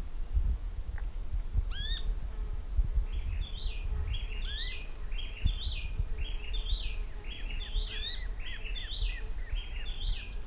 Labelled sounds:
Rufous Spinetail (Synallaxis unirufa)